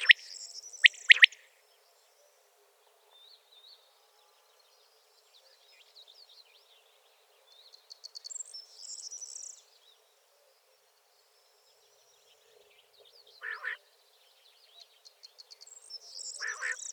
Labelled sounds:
Common Quail (Coturnix coturnix)
- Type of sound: song